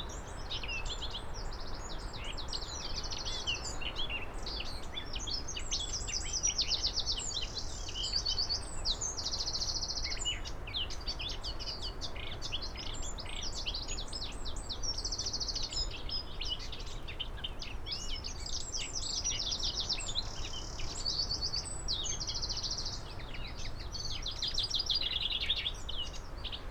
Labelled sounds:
Common Chaffinch (Fringilla coelebs)